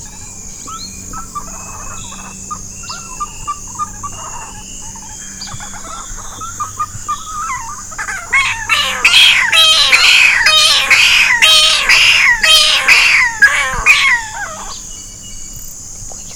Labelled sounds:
Pale-vented Bush-hen (Amaurornis moluccana)
- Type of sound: call